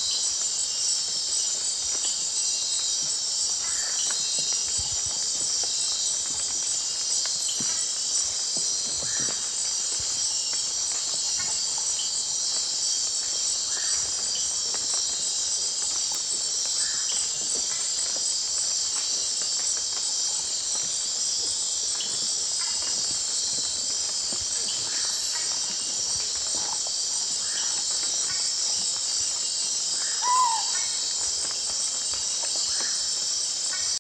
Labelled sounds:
Spectacled Owl (Pulsatrix perspicillata)
- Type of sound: call